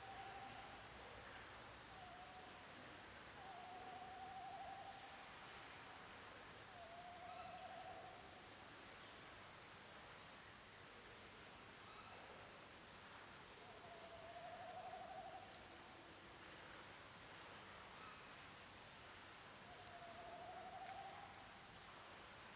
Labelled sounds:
Tawny Owl (Strix aluco)